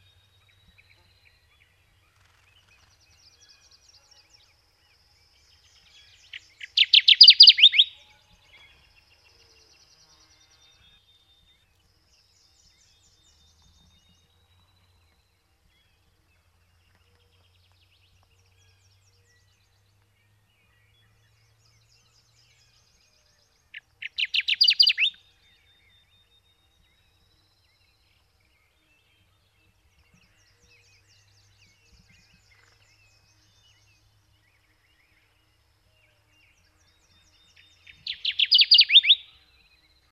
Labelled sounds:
Kirtland's Warbler (Setophaga kirtlandii)
- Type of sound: song